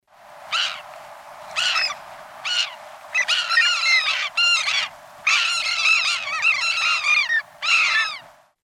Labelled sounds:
Andean Gull (Chroicocephalus serranus)
- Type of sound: call, take-off calls
- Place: Napo: Antisana, Ecuador
- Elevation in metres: 4000